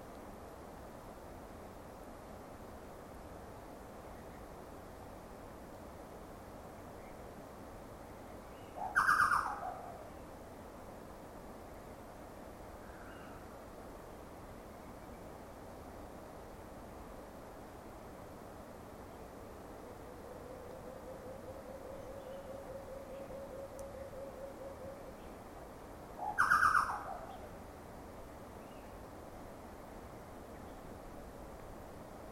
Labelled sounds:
Chucao Tapaculo (Scelorchilus rubecula)
- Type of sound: song